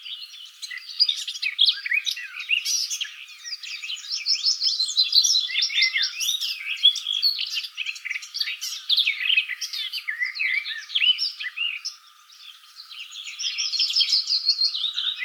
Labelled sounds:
Garden Warbler (Sylvia borin)
- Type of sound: song